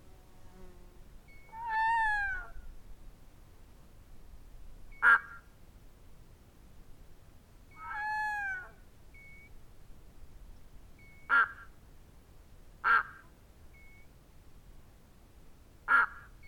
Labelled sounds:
Red-throated Loon (Gavia stellata)
- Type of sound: alarm call